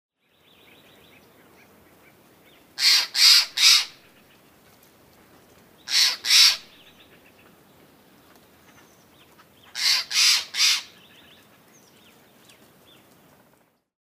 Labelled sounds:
Steller's Jay (Cyanocitta stelleri)
- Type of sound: call
- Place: Kitchen Creek Rd, south section, Cleveland National Forest, San Diego County, California, United States
- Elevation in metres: 1300
- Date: 2015-04-08 12:09
- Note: one of a few in oak tree